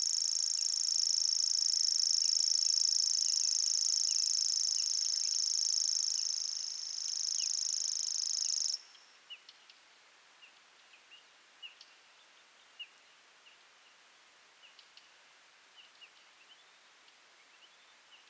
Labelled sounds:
Common Grasshopper Warbler (Locustella naevia)
- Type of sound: song